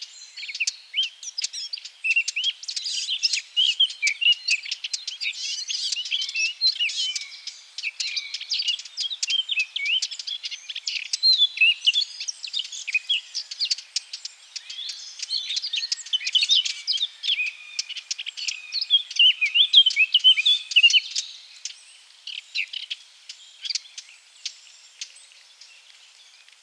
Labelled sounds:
Eurasian Blackcap (Sylvia atricapilla)